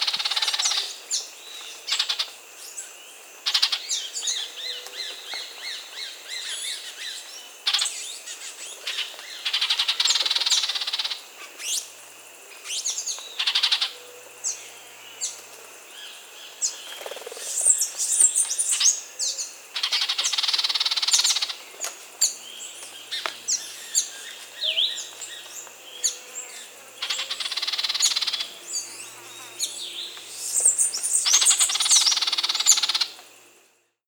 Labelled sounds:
Orange-crowned Oriole (Icterus auricapillus)
- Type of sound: call
- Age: adult
- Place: Mana Dulce, Cundinamarca, Colombia
- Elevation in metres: 380
- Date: 2020-06-07 09:00